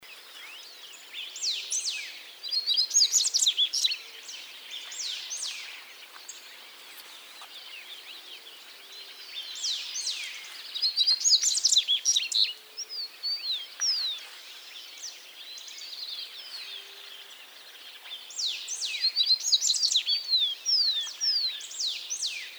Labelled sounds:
Double-collared Seedeater (Sporophila caerulescens)
- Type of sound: song
- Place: Bolivia Presa near Comarapa, Santa Cruz, Bolivia
- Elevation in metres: 1700
- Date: 2012-12-31 06:30